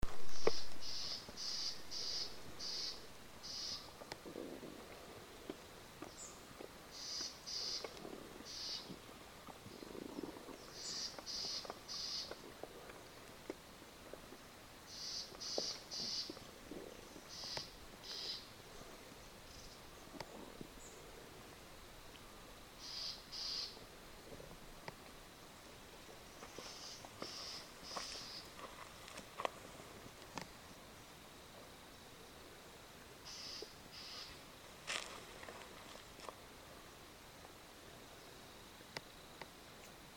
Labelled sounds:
Algerian Nuthatch (Sitta ledanti)
- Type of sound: call
- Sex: male
- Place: Bouafrane, Jijel Province, Algeria
- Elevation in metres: 950
- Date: 2018-08-22 08:00
- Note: Quite vocal and best located by the harsh scolding call